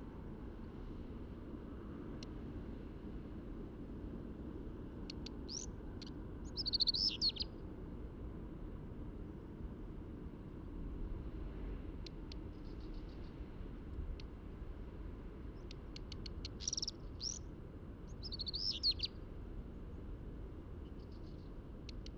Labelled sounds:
Black Redstart (Phoenicurus ochruros)
- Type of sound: call, song
- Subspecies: aterrimus
- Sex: male
- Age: adult
- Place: Cabo S. Vicente (near Sagres), Vila do Bispo, Faro, Portugal
- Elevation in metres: 70
- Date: 2022-11-12 08:18